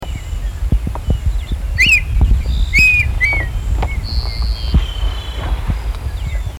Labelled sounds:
Red-winged Tinamou (Rhynchotus rufescens)
- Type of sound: song
- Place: Pampas del Heath, Madre de Dios, Peru
- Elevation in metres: 230
- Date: 2004-07-12 17:00